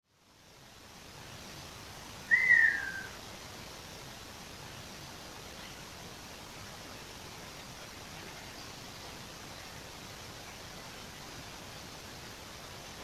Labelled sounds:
Long-legged Buzzard (Buteo rufinus)
- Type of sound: flight call
- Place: Ilinska Ossoyna, Strelcha, Pazardzhik Province, Bulgaria
- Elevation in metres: 700
- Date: 2016-03-12 17:10
- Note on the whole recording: A distant bird